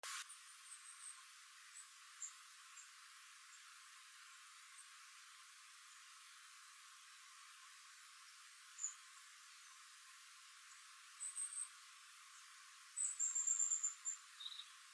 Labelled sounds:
Long-tailed Tit (Aegithalos caudatus)
- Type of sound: call
- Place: Siebentischwald, Augsburg, Bavarian Swabia, Bavaria, Germany
- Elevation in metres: 500
- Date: 2017-11-07 15:00